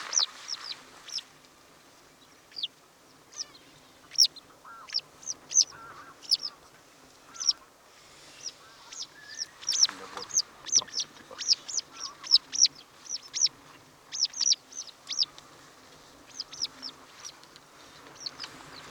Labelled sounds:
Citrine Wagtail (Motacilla citreola)
- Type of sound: flight call
- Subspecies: citreola
- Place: Zavkhan, Uvs, Mongolia
- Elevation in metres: 1100
- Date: 2022-09-06 07:30